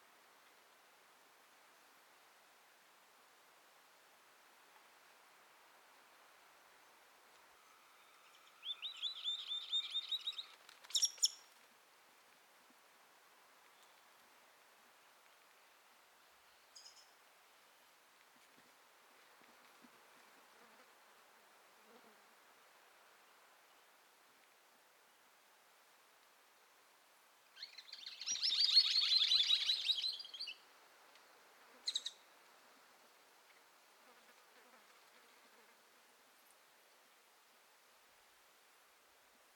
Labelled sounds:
Scimitar-billed Woodcreeper (Drymornis bridgesii)